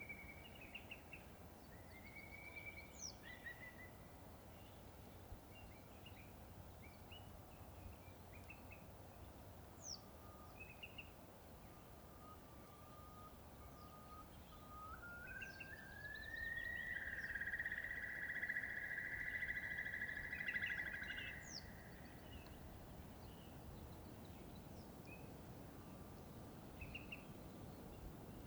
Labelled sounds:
Eurasian Whimbrel (Numenius phaeopus)
- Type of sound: song
- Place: Vithatten, Skellefteå, Västerbottens län, Sweden
- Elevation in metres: 320
- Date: 2019-05-21 03:00